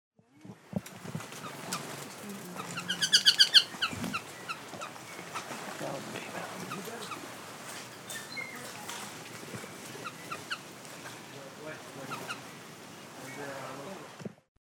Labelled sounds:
New Zealand Bellbird (Anthornis melanura)
- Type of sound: song
- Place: Port Underwood, Marlborough District, Marlborough, New Zealand
- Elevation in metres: 180
- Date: 2018-11-24 16:30
- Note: Natural vocalization from an individual about about 2-4m up in mixed native-exotic woodland on island